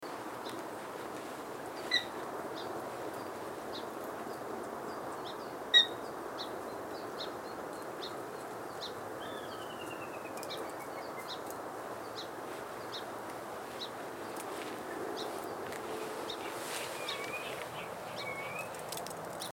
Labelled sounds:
Sora (Porzana carolina)
- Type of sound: call
- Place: Tucson, Pima County, Arizona, United States
- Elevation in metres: 700
- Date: 2018-01-04 09:30
- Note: Urban wildlife preserve with reclaimed water retention basins. Numerous ponds with extensive cattail reeds for cover